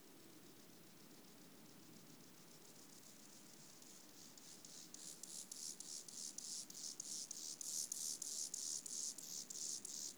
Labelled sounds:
Chorthippus mollis
- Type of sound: calling song